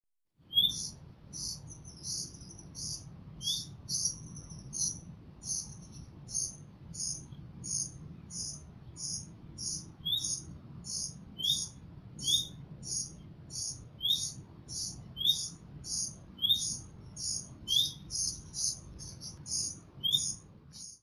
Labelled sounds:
Common Cuckoo (Cuculus canorus)
- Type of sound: begging call
- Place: Valdagno (near Massignani), Provincia di Vicenza, Veneto, Italy
- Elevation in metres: 650
- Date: 2017-07-28 15:00
- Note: The cuckoo was calling the redstart, its "adoptive father"